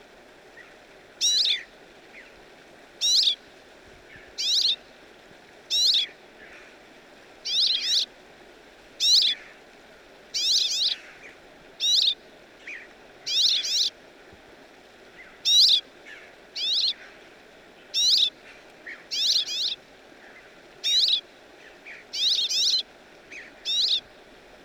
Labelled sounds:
Rock Sparrow (Petronia petronia)
- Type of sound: call